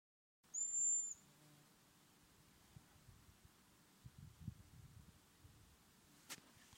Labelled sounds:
Eurasian Pygmy Owl (Glaucidium passerinum)
- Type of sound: begging call
- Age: juvenile
- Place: Torgnon, Valle d'Aosta, Valle d'Aosta, Italy
- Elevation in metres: 2100
- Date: 2020-07-05 10:30